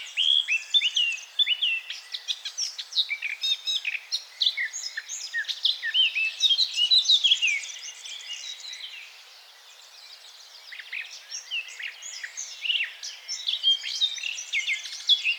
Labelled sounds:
Eurasian Blackcap (Sylvia atricapilla)
- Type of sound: song